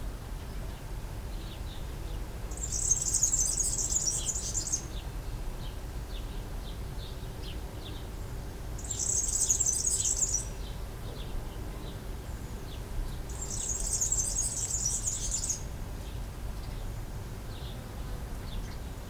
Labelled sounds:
European Serin (Serinus serinus)
- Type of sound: song